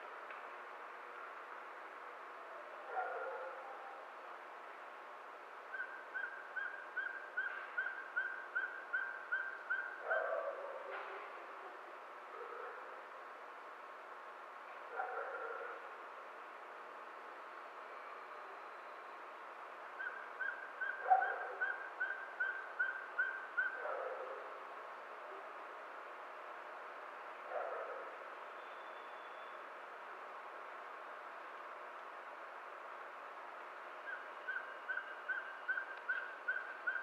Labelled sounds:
Ferruginous Pygmy Owl (Glaucidium brasilianum)
- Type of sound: song